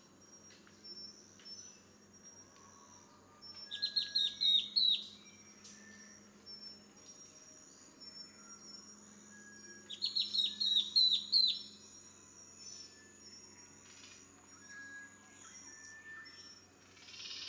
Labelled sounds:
Black-throated Antbird (Myrmophylax atrothorax)
- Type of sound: song